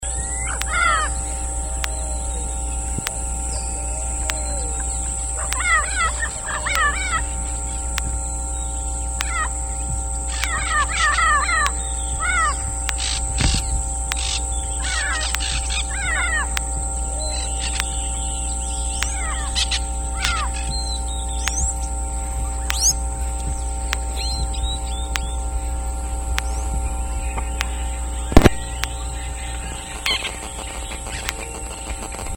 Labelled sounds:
Yellow-crowned Amazon (Amazona ochrocephala)
- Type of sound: flight call
- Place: Puerto Berrio, Antioquia, Colombia
- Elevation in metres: 480
- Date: 2014-01-22 07:30